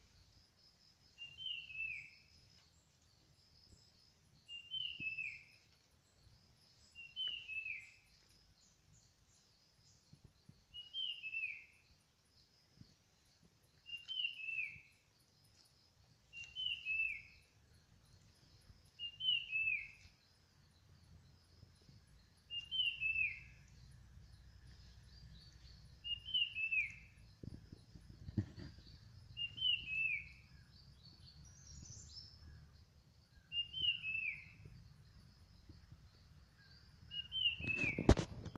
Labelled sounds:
Puff-throated Babbler (Pellorneum ruficeps)
- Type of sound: song